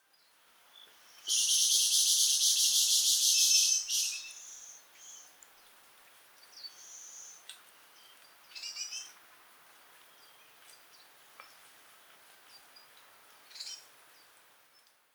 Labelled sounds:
Yunnan Fulvetta (Alcippe fratercula)
- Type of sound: call
- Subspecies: fratercula
- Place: Phou Fa, Phôngsali, Phongsali, Laos
- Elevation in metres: 1600
- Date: 2023-11-26 10:00